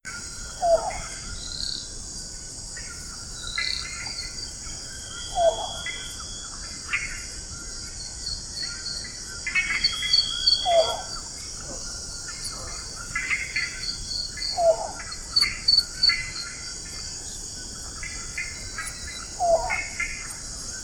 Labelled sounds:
Zigzag Heron (Zebrilus undulatus)
- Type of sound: song
- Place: Napo Wildlife Center, Orellana, Ecuador
- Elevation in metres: 300
- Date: 2011-06-16 18:00